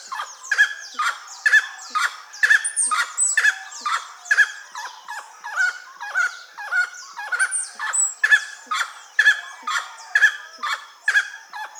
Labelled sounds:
Grey-cowled Wood Rail (Aramides cajaneus)
- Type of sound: song
- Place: Mana Dulce, Cundinamarca, Colombia
- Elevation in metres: 380
- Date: 2020-06-16 05:30